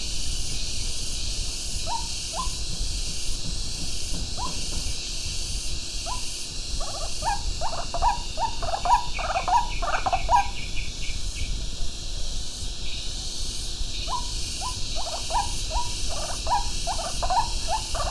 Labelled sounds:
White-breasted Waterhen (Amaurornis phoenicurus)
- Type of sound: song